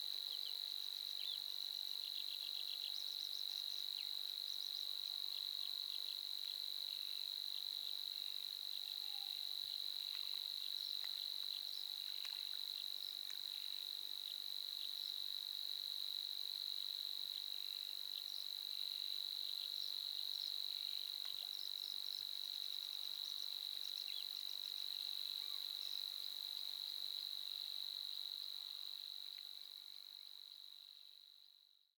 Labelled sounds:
Savi's Warbler (Locustella luscinioides)
- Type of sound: song